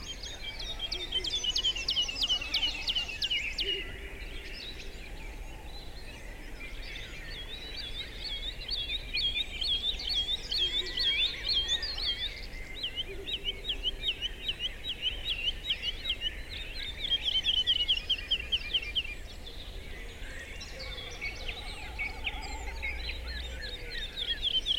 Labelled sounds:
Woodlark (Lullula arborea)
- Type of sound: song
- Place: Rörsby, Uppsala, Uppsala län, Sweden
- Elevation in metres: 30
- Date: 2022-04-19 04:19
- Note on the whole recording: SNR 33dB(ISO/ITU)